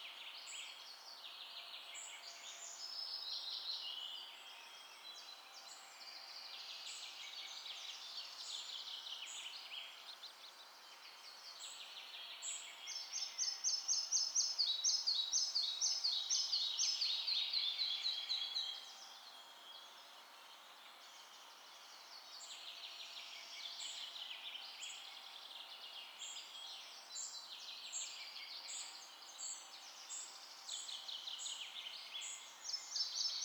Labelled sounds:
Red-breasted Flycatcher (Ficedula parva)
- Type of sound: song